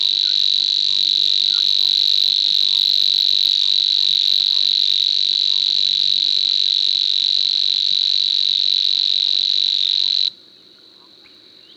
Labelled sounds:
Savi's Warbler (Locustella luscinioides)
- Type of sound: song
- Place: Ģipkas lankas, Latvia
- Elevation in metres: 10
- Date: 2006-05-12 22:23